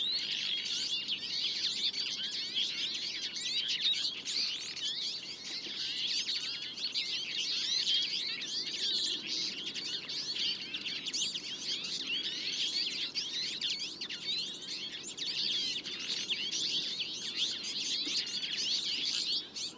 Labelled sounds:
Twite (Linaria flavirostris)
- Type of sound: Song from flock
- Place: Straumsbukta SNI, Norway
- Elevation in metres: 20
- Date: 2012-05-06 18:00